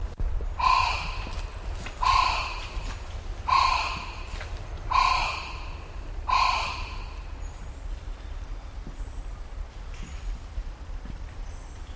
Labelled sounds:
Blue-winged Kookaburra (Dacelo leachii)
- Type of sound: call
- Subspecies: intermedia
- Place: Amamapare, Freeport, Papua, Indonesia
- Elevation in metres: 10
- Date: 1997-02-14 07:30